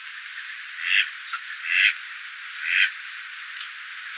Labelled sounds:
Mallard (Anas platyrhynchos)
- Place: New York, New York County, New York, United States
- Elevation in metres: 0
- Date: 2022-09-21 02:30